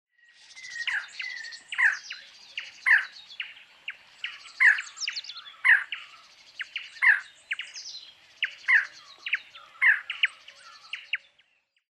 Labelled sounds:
Black-throated Barbet (Tricholaema melanocephala)
- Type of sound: call
- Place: Near Lembeni, Kilimanjaro, Tanzania
- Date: 2019-11-07 07:30